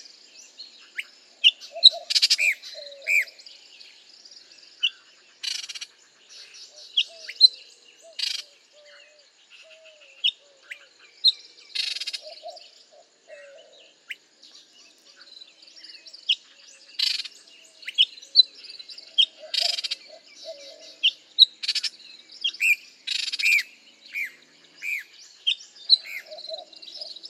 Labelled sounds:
Streak-backed Oriole (Icterus pustulatus)
- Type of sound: dawn song